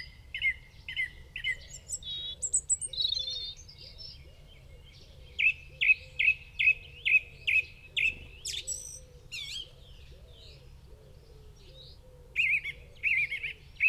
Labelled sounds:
Song Thrush (Turdus philomelos)
- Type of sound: song